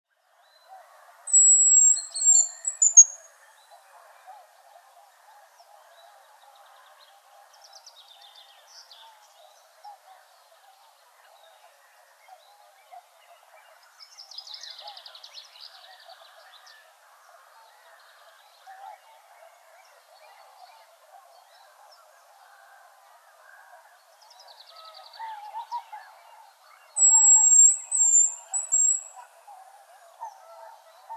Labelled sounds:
Hazel Grouse (Tetrastes bonasia)
- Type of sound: song
- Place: Saunja, Noarootsi Parish, Lääne maakond, Estonia
- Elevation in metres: 0
- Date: 2017-03-29 08:55
- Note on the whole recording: Amplified Recorded from webcam White-tailed eagle (Merikotkas), Saunja bay, Läänemaa, Estonia